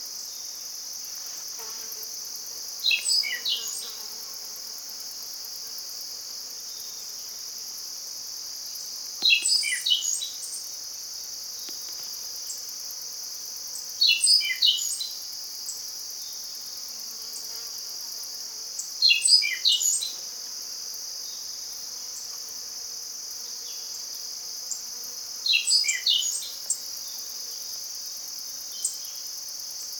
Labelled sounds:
Orange-billed Nightingale-Thrush (Catharus aurantiirostris)
- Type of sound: song